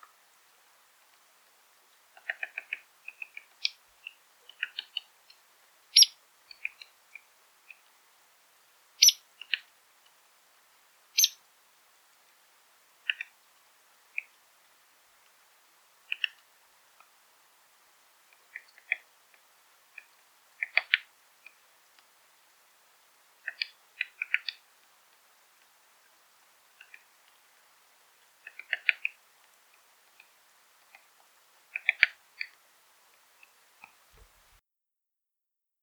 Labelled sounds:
Hairy Woodpecker (Leuconotopicus villosus)